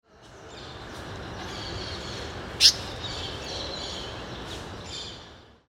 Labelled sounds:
Indian Paradise Flycatcher (Terpsiphone paradisi)
- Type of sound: call
- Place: National Centre for Biological Sciences (NCBS), GKVK Campus, Karnataka, India
- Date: 2019-04-01 6:12